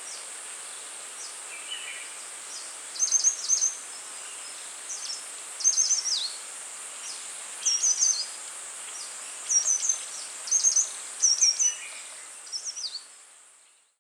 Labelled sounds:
Fire-capped Tit (Cephalopyrus flammiceps)